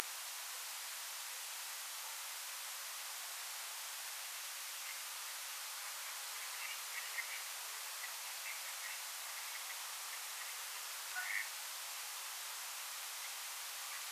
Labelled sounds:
Gadwall (Mareca strepera)
- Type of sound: nocturnal flight call
- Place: La Roche-sur-Yon, Vendée, Pays de la Loire, France
- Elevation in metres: 60
- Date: 2020-03-26 01:48
- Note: SM4 ; Pre-Amp: 26 dB; Gain: 16 dB ; HPF : 1kHz Editing: Noise Reduction ; HPF: 1,5 kHz Thoughts welcome